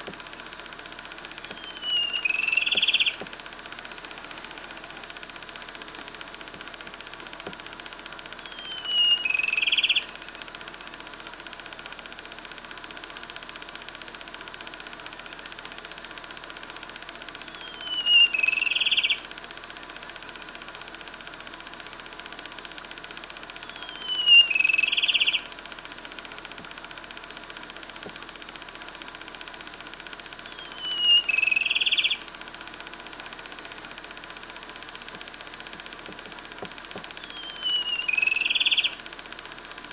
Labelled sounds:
African Rock Pipit (Anthus crenatus)
- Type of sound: song